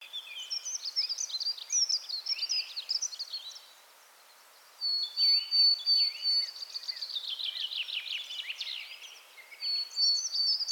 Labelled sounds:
Willow Tit (Poecile montanus)
- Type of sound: song
- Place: Gemeinde Sonntag (near Raggal), Bludenz, Vorarlberg, Austria
- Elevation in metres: 1600
- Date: 2018-05-05 07:45